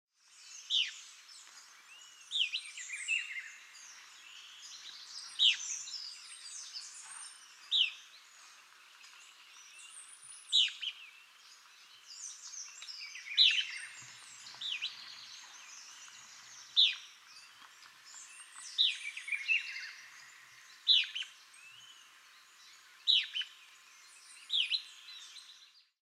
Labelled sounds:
Euler's Flycatcher (Lathrotriccus euleri)
- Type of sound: song
- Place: Santa Laura pass, Salta, Argentina
- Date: 2013-10-16 08:00